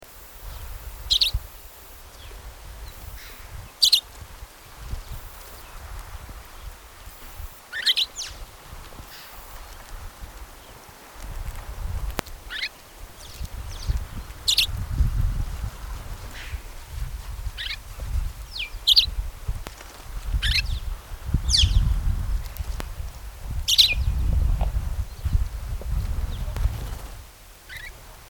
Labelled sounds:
African Crimson-winged Finch (Rhodopechys alienus)
- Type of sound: call
- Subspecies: alienus
- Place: Oukaimeden, High Atlas, Morocco
- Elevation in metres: 2700
- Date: 2009-02-22 08:00
- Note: 2 different calls on the recording; This subspecies is split by the Dutch in African Crimson-winged Finch